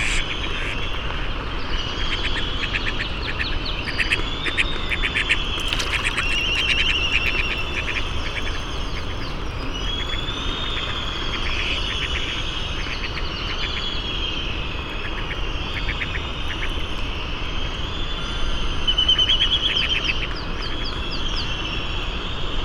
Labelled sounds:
Laysan Duck (Anas laysanensis)
- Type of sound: call